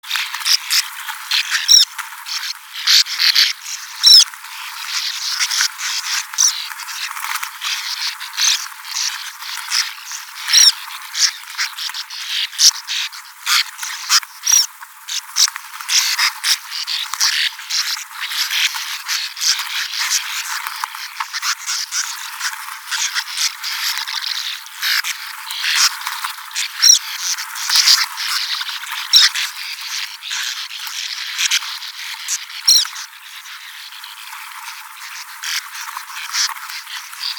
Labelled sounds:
Pale Martin (Riparia diluta)
- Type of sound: alarm call
- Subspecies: diluta
- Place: Alat District, Bukhara Province, Uzbekistan
- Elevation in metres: 190
- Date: 2014-05-09 13:30